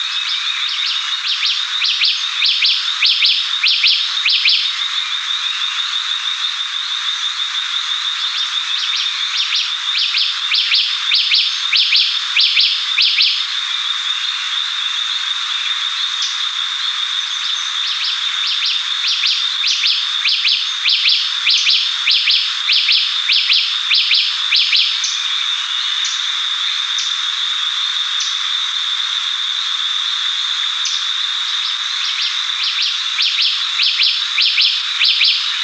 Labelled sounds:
Evergreen Forest Warbler (Bradypterus lopezi)
- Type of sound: song
- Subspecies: usambarae
- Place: Nyumbanitu, Udzungwa Mts, Iringa Region, Tanzania
- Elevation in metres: 1660
- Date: 2002-12-07
- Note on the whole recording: Very complex taxon. You heard the typical song of this form 'mariae'. A second bird gives the typical call notes 'teck'. According to Kennerley&Pearson (2010) (fantastic book - highly recommendable) the subspecies in the eastern arc and therefore also in Kisinga R. FR is usambarae - like in Mackworth-Praed&Grant